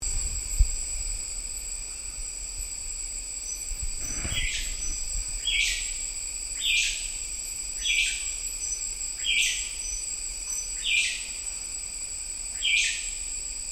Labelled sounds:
Greater Melampitta (Megalampitta gigantea)
- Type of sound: Song
- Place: Between Avona and Lake Mbuta, Indonesia
- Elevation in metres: 150
- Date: 2010-10-26 16:42
- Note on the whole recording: Papua Barat